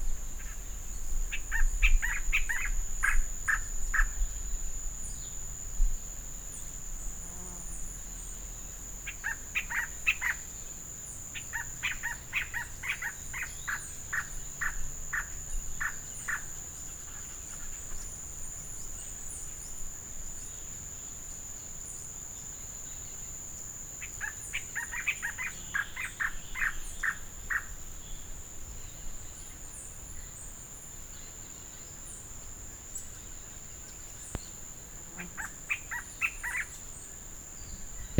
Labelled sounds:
Jet Antbird (Cercomacra nigricans)
- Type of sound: song